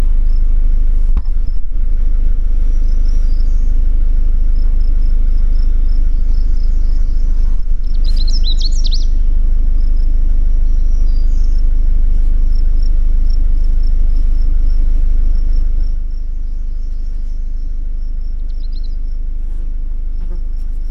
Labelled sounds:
Canada Warbler (Cardellina canadensis)
- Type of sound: song
- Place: Ensign Township (near Ensign), Delta County, Michigan, United States
- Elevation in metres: 240
- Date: 2023-06-09 11:30
- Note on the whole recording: Unmodified recording of about 15 songs. Each song starts with the characteristic chip notes and ends abruptly. A few long pauses, but they were retained for continuity. Sunny, temp. in low 50's. Insect noises unavoidable, but they don't interfere significantly. Dense undisturbed forest on both sides of the road, mixed deciduous/confers